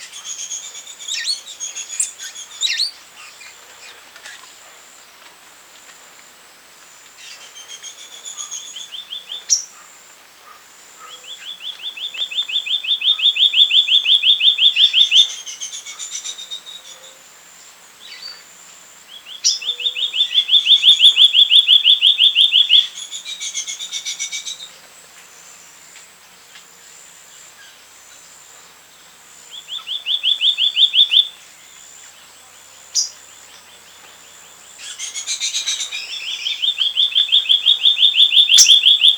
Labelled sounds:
Scrub Greenlet (Hylophilus flavipes)
- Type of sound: song